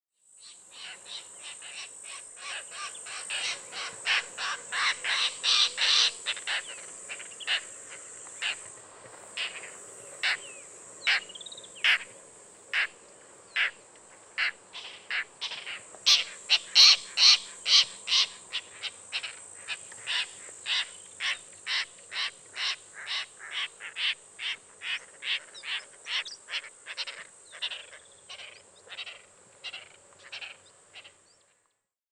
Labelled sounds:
Lilac-breasted Roller (Coracias caudatus)
- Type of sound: call
- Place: Mahango Game reserve, Namibia
- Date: 2016-11-18 9:00